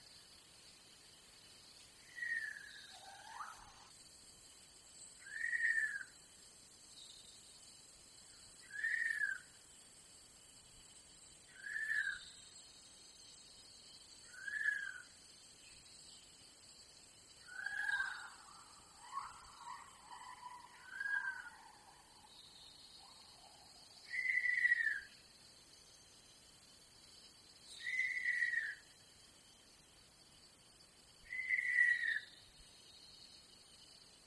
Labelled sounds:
Rufous-tailed Shama (Copsychus pyrropygus)
- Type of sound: song